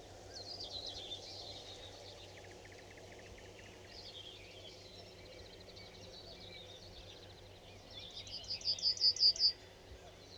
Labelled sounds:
Yellowhammer (Emberiza citrinella)
- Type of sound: song